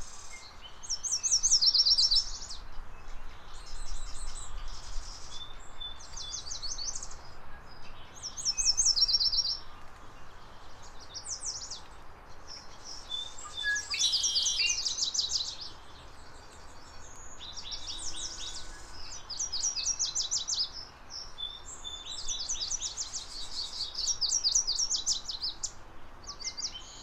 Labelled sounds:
American Yellow Warbler (Setophaga aestiva)